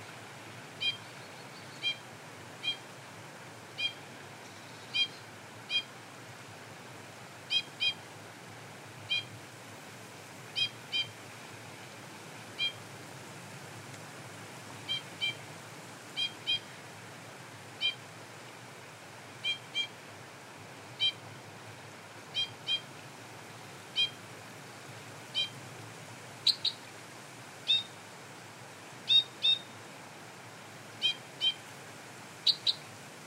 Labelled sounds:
Two-barred Crossbill (Loxia leucoptera)
- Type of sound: call